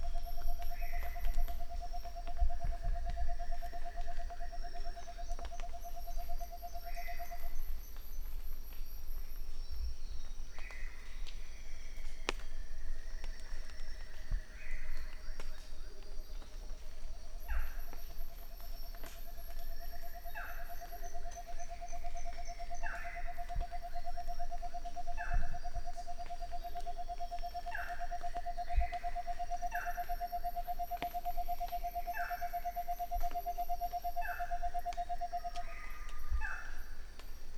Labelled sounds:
Tawny-bellied Screech Owl (Megascops watsonii)
- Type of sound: song